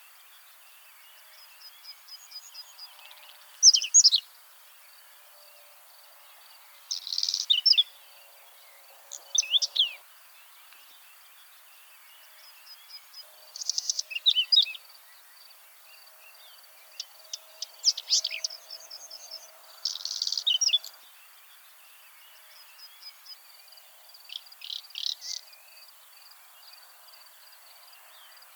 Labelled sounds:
Whinchat (Saxicola rubetra)